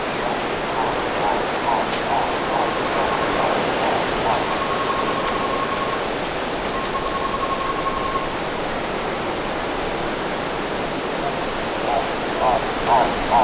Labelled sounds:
Fischer's Turaco (Tauraco fischeri)
- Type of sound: song
- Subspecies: zanzibaricus
- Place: Kiwengwa-Pongwe forest_Kaskazini B, Unguja North Region, Zanzibar, Tanzania
- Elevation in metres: 29
- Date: 2021-01-26 16:01